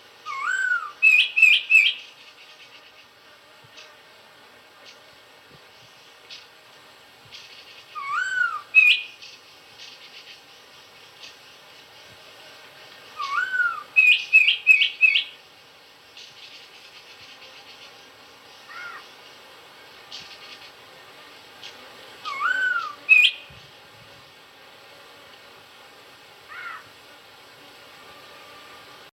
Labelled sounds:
Grey-sided Laughingthrush (Pterorhinus caerulatus)
- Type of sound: call